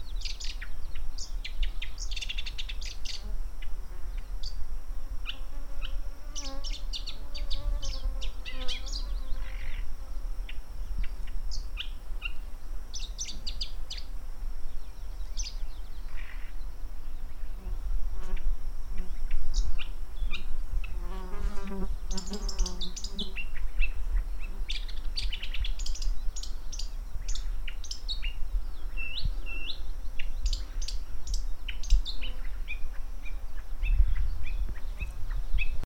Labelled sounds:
Mackinnon's Shrike (Lanius mackinnoni)
- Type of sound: song